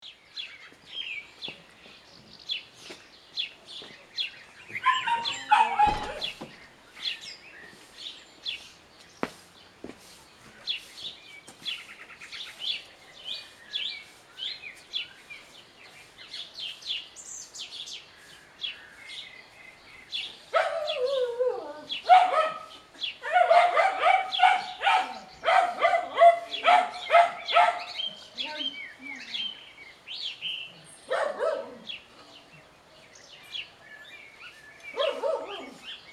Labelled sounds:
House Sparrow (Passer domesticus)
- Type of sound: song
- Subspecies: domesticus
- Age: adult
- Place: Toky, Pidvolochys'kyi district, Ternopil's'ka oblast, Ukraine
- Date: 2021-06-10 18:37